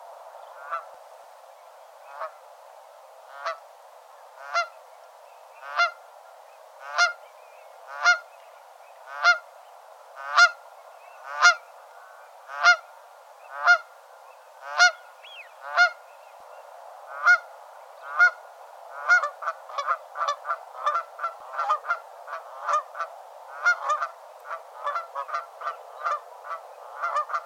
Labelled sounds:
Canada Goose (Branta canadensis)
- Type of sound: song
- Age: adult
- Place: Zwolle, Zwolle, Overijssel, Netherlands
- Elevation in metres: 0
- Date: 2020-01-20 10:00